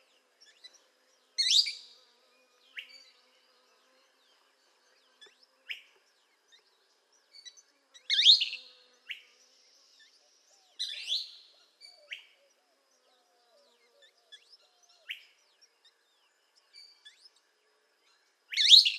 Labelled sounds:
Thick-billed Kingbird (Tyrannus crassirostris)
- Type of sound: call